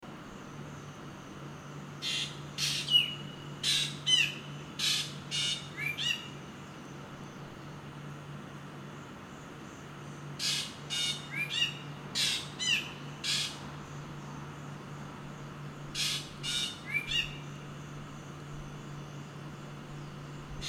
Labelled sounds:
Black Drongo (Dicrurus macrocercus)
- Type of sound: song
- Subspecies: harterti
- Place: Da’an District (near Taipei), Taipei City, Taiwan
- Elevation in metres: 20
- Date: 2013-05-15 04:31
- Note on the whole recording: An individual singing before dawn